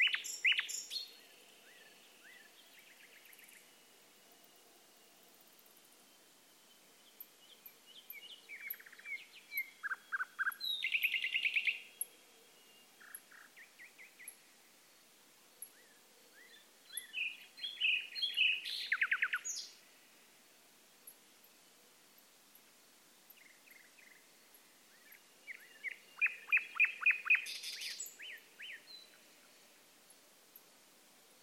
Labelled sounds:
Common Nightingale (Luscinia megarhynchos)
- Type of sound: song